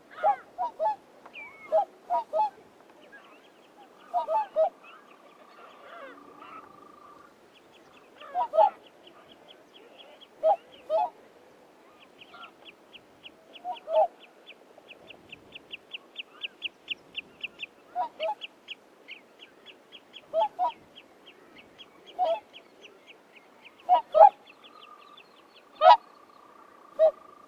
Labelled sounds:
Whooper Swan (Cygnus cygnus)
- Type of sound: call